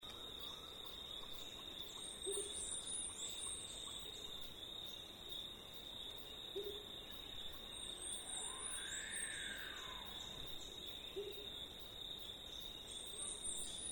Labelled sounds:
Chestnut-capped Brushfinch (Arremon brunneinucha)
- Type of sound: song
- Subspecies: frontalis
- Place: SFF Otun-Quimbaya, Pereira, Risaralda, C Andes, Colombia
- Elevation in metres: 1900
- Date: 2013-01-29 06:00